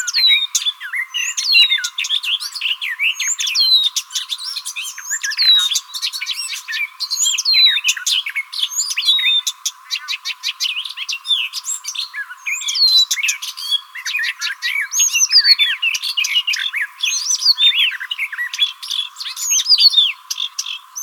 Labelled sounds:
Blyth's Reed Warbler (Acrocephalus dumetorum)
- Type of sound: song